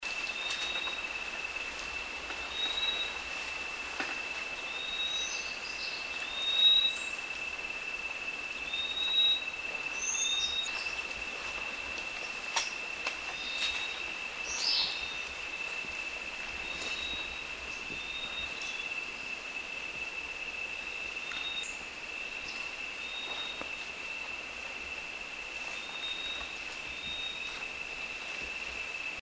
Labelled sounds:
Tawny-crowned Greenlet (Tunchiornis ochraceiceps)
- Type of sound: call
- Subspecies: ochraceiceps
- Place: Tikal National Park, Peten, Guatemala
- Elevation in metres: 240
- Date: 2013-03-10 09:30
- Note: A pair seen here moving through the understory of primary forest